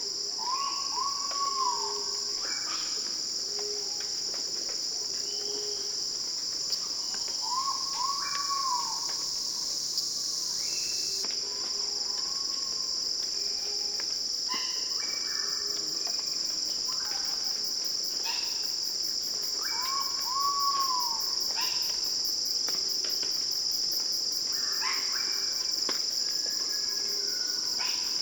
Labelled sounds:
Ivory-breasted Pitta (Pitta maxima)
- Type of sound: song